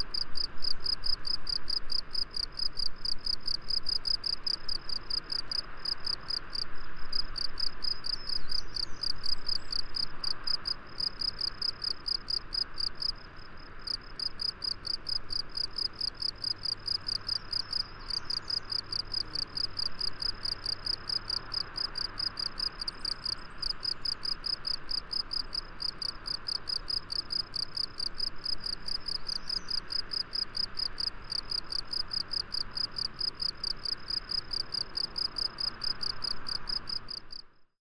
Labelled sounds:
Field Cricket (Gryllus campestris)
- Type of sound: calling song